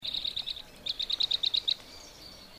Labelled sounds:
Asian Green Bee-eater (Merops orientalis)
- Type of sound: call
- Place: Bagan, Myanmar
- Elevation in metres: 125
- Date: 2011-01-12 10:30